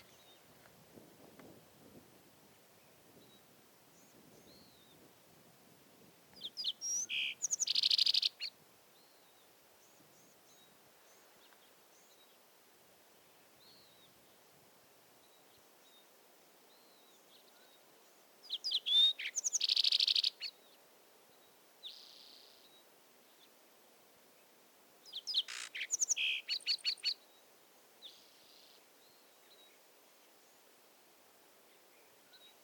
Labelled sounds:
Lark Sparrow (Chondestes grammacus)
- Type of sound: song